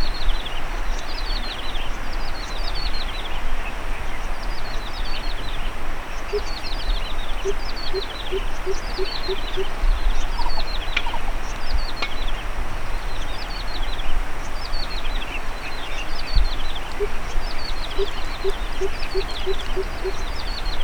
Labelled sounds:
Lesser Coucal (Centropus bengalensis)
- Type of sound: song